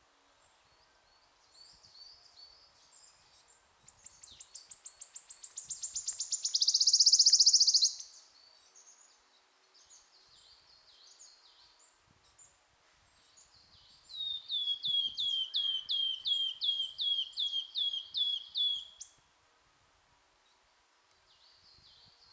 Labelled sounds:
Wood Warbler (Phylloscopus sibilatrix)
- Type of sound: song